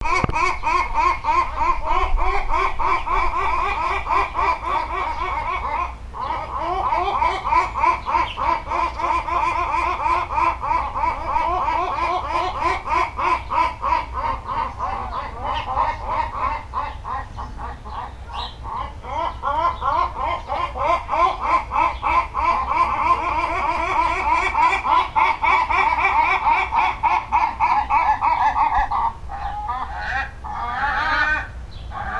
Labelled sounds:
Yellow-footed Gull (Larus livens)
- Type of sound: call
- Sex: female, male
- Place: Gonzaga Bay, Baja Norte, California, Mexico
- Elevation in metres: 0
- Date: 2019-03-30 18:00
- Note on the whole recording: Recording unsolicited, unaltered. Pair of gulls in 8 meter diameter maintenance area at Alfonsina's Resort. Pair of gulls, assumed to be male and female, interacting, responding to each other while walking around together but sometimes separated. Level of vigor increased as birds approached each other, then separated slightly. Both individuals in adult plumage, no other gulls present